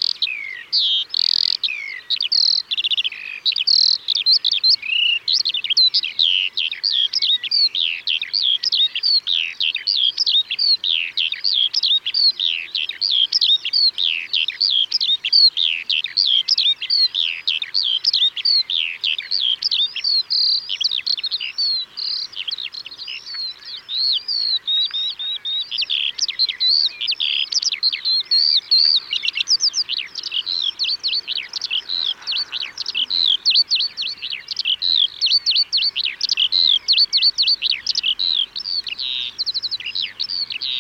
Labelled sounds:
Eurasian Skylark (Alauda arvensis)
- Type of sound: song